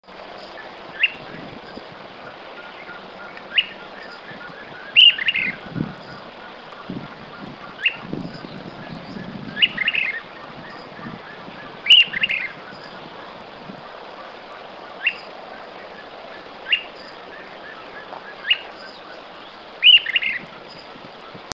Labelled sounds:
Brown-crested Flycatcher (Myiarchus tyrannulus)
- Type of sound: dawn song
- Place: Itu, São Paulo, Brazil
- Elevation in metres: 590
- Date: 2009-09-26 05:50